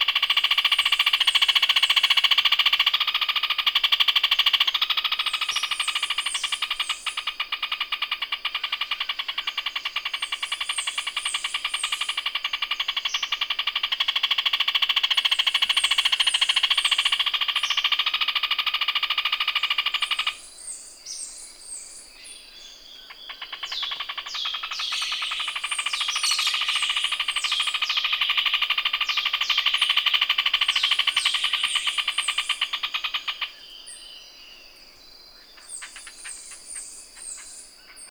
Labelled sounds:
Bamboo Foliage-gleaner (Anabazenops dorsalis)